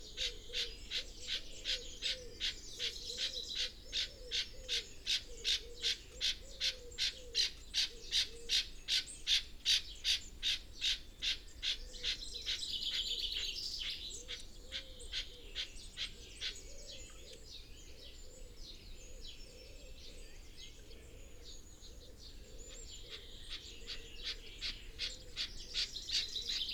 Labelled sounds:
Red-legged Partridge (Alectoris rufa)
- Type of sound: call
- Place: Ryedale District (near West Lutton), North Yorkshire, England, United Kingdom
- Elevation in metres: 100
- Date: 2017-06-20 07:15
- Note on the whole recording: Red-legged partridge ... not filtered ... parabolic ... background noise